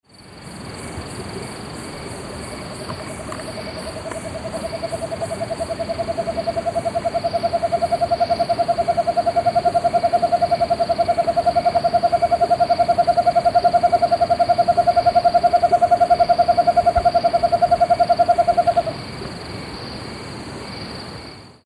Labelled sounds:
Yungas Screech Owl (Megascops hoyi)
- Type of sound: song, song after playback
- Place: Argentina Jujuy: PN Calilegua, Argentina
- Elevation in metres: 1450
- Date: 2000-01-31 21:20